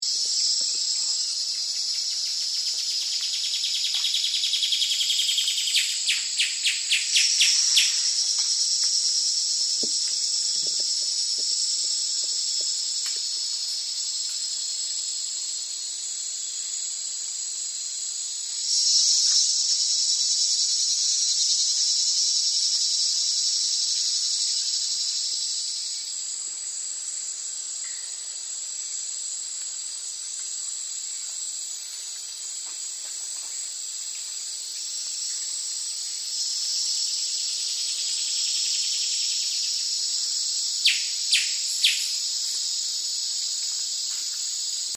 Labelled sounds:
Chestnut-rumped Woodcreeper (Xiphorhynchus pardalotus)
- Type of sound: song
- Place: Ducke Reserve, Manaus, Amazonas, Brazil
- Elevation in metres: 70
- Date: 2015-09-06 08:00
- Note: Vocalizations in response to playback from a pair perched 2-5m up on lower trunks of large trees in humid forest. Simultaneously being recorded by Bret Whitney. Loud cicada noise